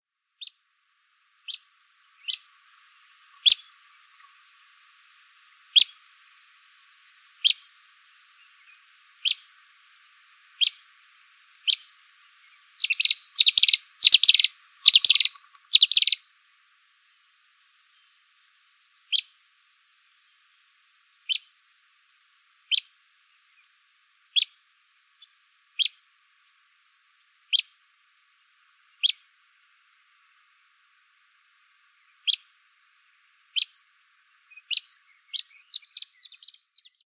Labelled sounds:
Pied Kingfisher (Ceryle rudis)
- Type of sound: call
- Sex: female
- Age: adult
- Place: City of Matlosana (near Klerksdorp), Southern DC, North West, South Africa
- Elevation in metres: 1300
- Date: 2021-04-11 14:30
- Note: Calling next to Schoonspruit river